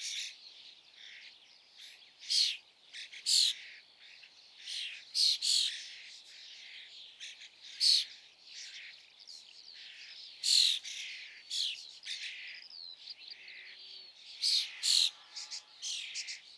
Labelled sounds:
Common Starling (Sturnus vulgaris)
- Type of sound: call